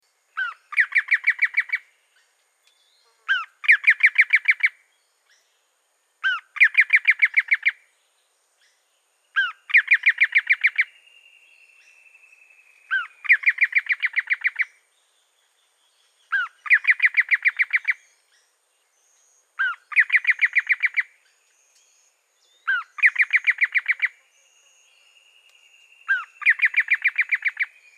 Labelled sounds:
Blackish Antbird (Cercomacroides nigrescens)
- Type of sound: song
- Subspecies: ochrogyna
- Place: Cristalino Jungle Lodge, MT, Brazil
- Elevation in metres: 250
- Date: 2009-09-20 07:30